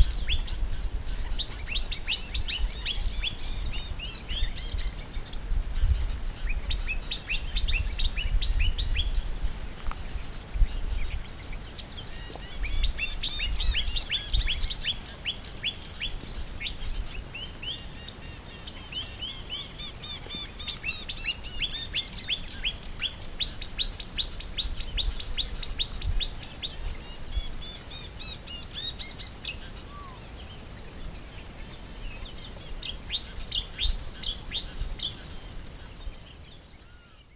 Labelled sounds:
Red-faced Cisticola (Cisticola erythrops)